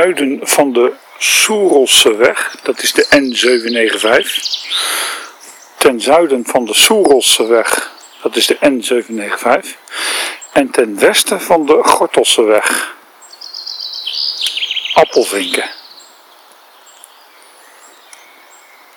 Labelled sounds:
Hawfinch (Coccothraustes coccothraustes)
- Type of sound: song